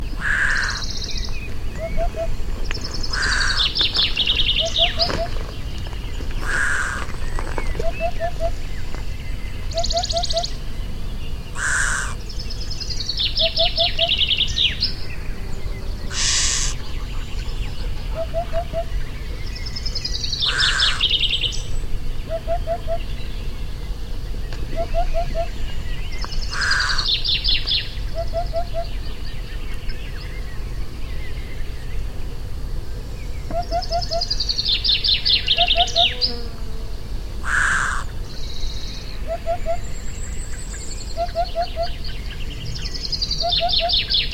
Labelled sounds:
Eurasian Hoopoe (Upupa epops)
- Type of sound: call, human voice, song
- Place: Prieuré de Marcevol, Arboussols, Pyrénées-Orientales, Occitanie, France
- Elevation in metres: 550
- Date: 2017-05-26 09:00